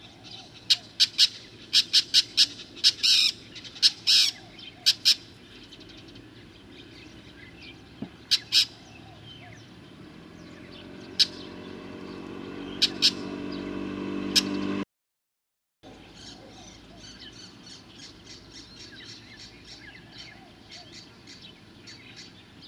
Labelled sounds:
Brown Shrike (Lanius cristatus)
- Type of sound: call
- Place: Nanzhou Township, Taiwan
- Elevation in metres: 10
- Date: 2020-10-04 07:30